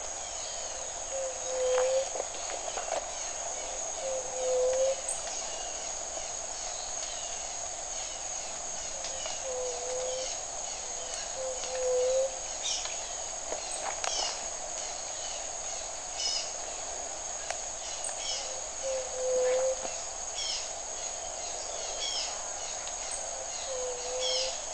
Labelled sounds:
White-tipped Dove (Leptotila verreauxi)
- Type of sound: song
- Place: Felipe Carillo, Quintana Roo, Mexico
- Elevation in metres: 0
- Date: 1998-11-18 09:00
- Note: ID certainty 100%. (Archiv. tape 70 side A track 55 seq. A)